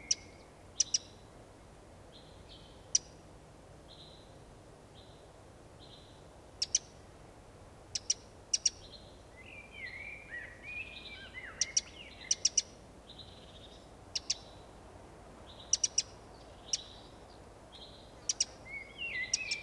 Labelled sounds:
Eurasian Wren (Troglodytes troglodytes)